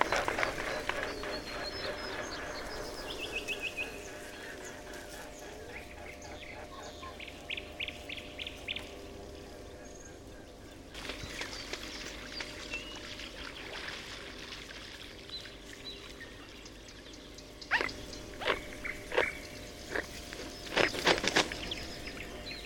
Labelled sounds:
Mute Swan (Cygnus olor)